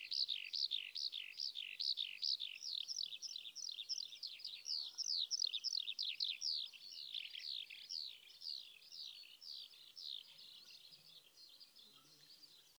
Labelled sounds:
Oriental Skylark (Alauda gulgula)
- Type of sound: song